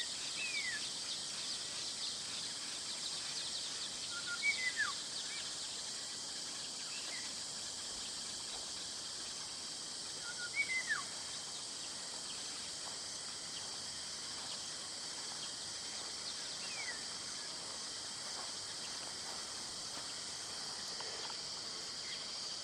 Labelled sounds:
Collared Palm Thrush (Cichladusa arquata)
- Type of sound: song